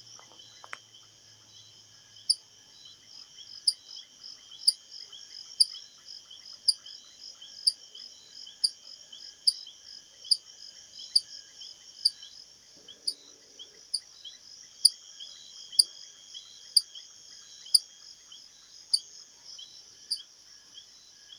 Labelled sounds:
Scissor-tailed Nightjar (Hydropsalis torquata)
- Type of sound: song